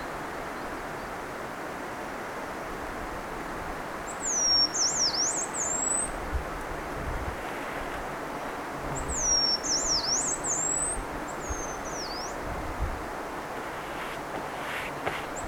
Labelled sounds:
Yellow-browed Warbler (Phylloscopus inornatus)
- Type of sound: duet